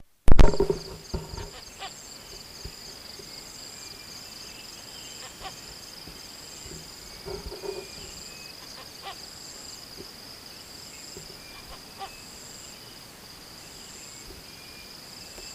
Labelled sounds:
Plain-pouched Hornbill (Rhyticeros subruficollis)
- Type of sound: flight call
- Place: Temengor, Perak., Malaysia
- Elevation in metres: 500
- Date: 2008-08-31